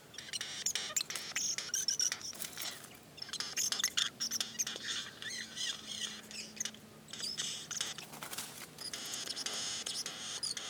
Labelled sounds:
Regent Bowerbird (Sericulus chrysocephalus)